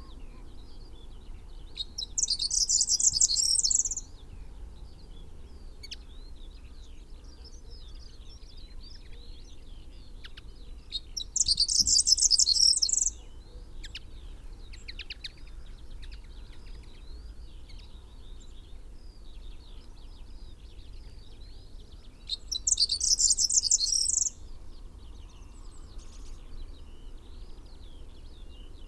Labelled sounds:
Corn Bunting (Emberiza calandra)
- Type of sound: song